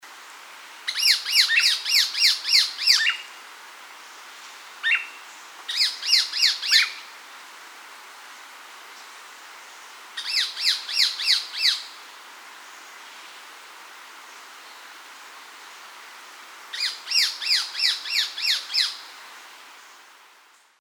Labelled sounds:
White-collared Foliage-gleaner (Anabazenops fuscus)
- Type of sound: call
- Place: Intervales State Park. Carmo road, Brazil
- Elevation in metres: 600
- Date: 2002-08-11 14:21